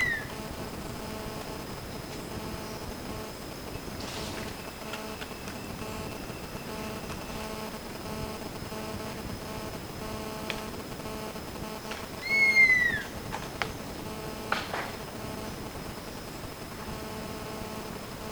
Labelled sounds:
Scaled Fruiteater (Ampelioides tschudii)
- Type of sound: song